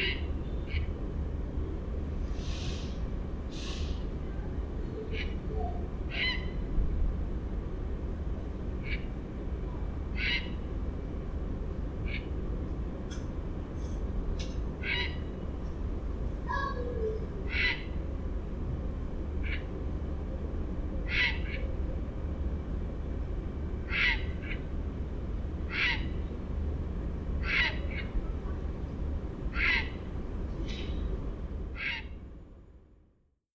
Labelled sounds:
Purple Heron (Ardea purpurea)
- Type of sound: nocturnal flight call